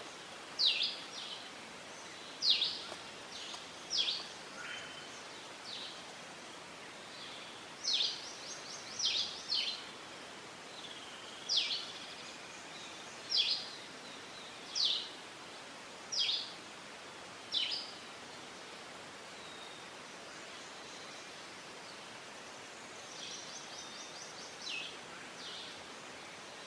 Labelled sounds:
Chivi Vireo (Vireo chivi)
- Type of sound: song